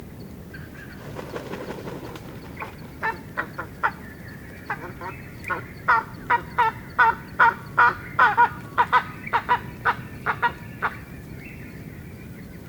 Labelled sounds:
Australian White Ibis (Threskiornis molucca)
- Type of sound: call
- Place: Meningie West, Coorong District Council, South Australia, Australia
- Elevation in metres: 10
- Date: 2022-03-03 06:30